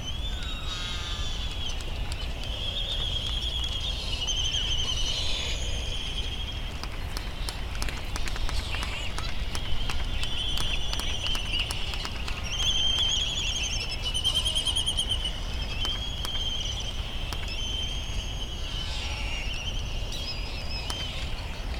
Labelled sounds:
Laysan Albatross (Phoebastria immutabilis)